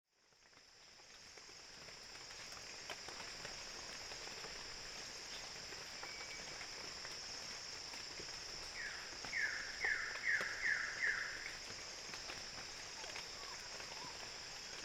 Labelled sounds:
Wilson's Bird-of-paradise (Diphyllodes respublica)
- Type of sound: song
- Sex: male
- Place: Waigeo, Raja Ampat Islands, West Papua, Indonesia
- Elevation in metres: 750
- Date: 2014-12-28 08:28
- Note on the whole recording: Recorded with Olympus LS 11 and Telinga SSM microfon